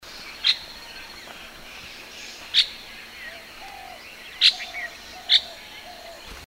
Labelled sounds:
Chestnut-tailed Starling (Sturnia malabarica)
- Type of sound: call
- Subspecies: malabarica
- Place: Tea plantation, Golaghat, Assam, India
- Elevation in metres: 80
- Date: 2012-11-25 15:00
- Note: Several birds in the scattered trees in the plantation, some human voices in this one